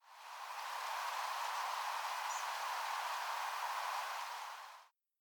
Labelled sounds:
Spotted Flycatcher (Muscicapa striata)
- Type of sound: nocturnal flight call
- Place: Stockholm, Stockholm Municipality, Stockholms län, Sweden
- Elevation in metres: 40
- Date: 2020-08-24 23:00